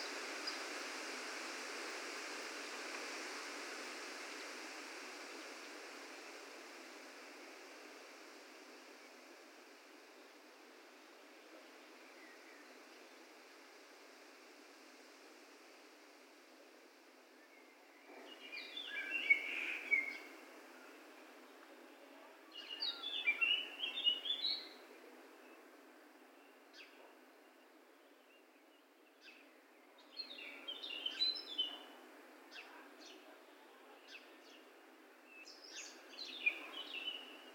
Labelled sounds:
House Sparrow (Passer domesticus)